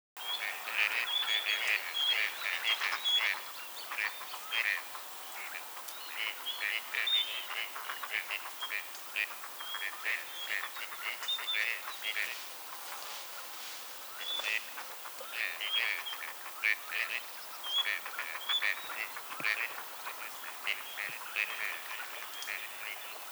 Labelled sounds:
Gadwall (Mareca strepera)
- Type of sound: call
- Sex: female, male
- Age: adult
- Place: Zellsee Nordteich, Paterzell, Weilheim-Schongau (near Wessobrunn), Oberbayern, Bayern, Germany
- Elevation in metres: 600
- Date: 2022-08-30 11:52
- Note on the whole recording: Gaddwalls in group courtshipping, the males with a lot of grunt whistles